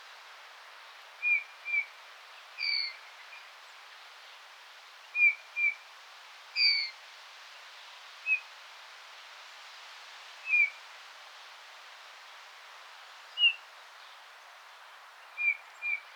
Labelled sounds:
Eurasian Bullfinch (Pyrrhula pyrrhula)